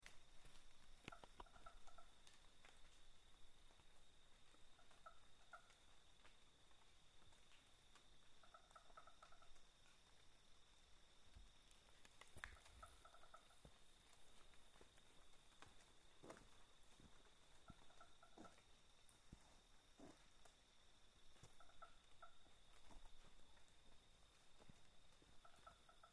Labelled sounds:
Flores Scops Owl (Otus alfredi)
- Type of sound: song
- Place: Danau Rana Mese, Flores, Indonesia
- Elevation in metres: 1200
- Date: 2014-08-20 04:30
- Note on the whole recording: Pair located some 200m above lake viewpoint by roadside (latter easily recognizable from long brick wall)